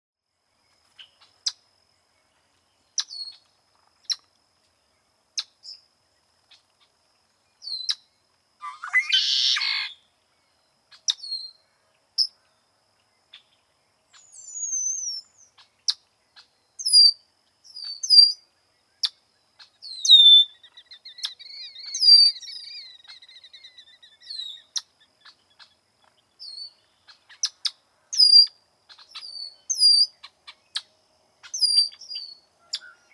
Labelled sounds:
Red-winged Blackbird (Agelaius phoeniceus)
- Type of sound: call, song
- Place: Shiloh Marsh, Merritt Island National Wildlife Refuge, Volusia County, Florida, United States
- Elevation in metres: 0
- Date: 2014-02-25 10:24